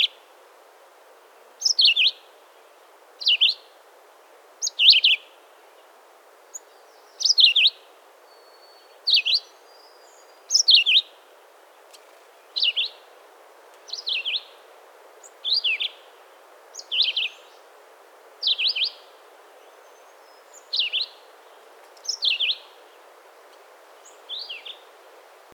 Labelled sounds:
Philadelphia Vireo (Vireo philadelphicus)
- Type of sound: song